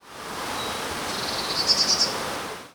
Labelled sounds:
Eurasian Blue Tit (Cyanistes caeruleus)
- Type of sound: call
- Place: Ribeira da Assêca - Ponte São Domingos, Tavira, Faro, Portugal
- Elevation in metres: 10
- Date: 2022-02-16 14:27